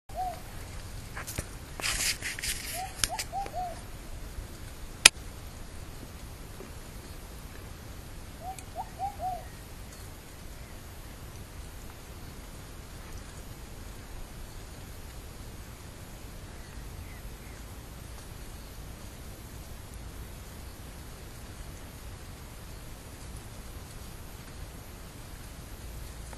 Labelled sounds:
Ruddy Pigeon (Patagioenas subvinacea)
- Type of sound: call
- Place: Santa María, Boyacá, Colombia
- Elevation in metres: 900
- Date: 2014-04-14 09:00